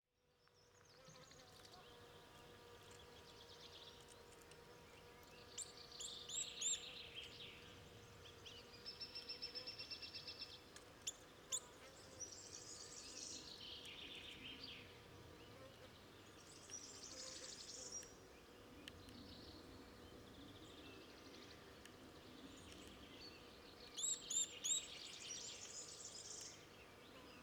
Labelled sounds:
Eurasian Nuthatch (Sitta europaea)
- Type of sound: call
- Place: La Moraña (near Arévalo), Ávila, Castile and León, Spain
- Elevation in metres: 800
- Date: 2022-05-07 11:00